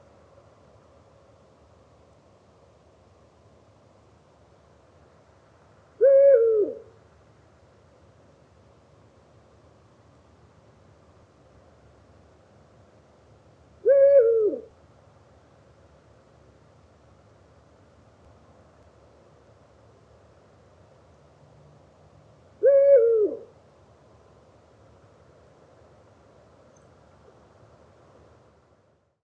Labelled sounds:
Eurasian Eagle-Owl (Bubo bubo)
- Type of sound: female song